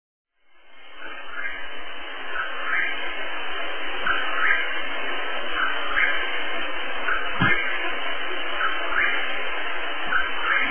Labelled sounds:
Mexican Whip-poor-will (Antrostomus arizonae)
- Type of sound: Call
- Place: Montecristo National Park, El Salvador
- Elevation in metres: 1700
- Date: 2010-02-20 20:00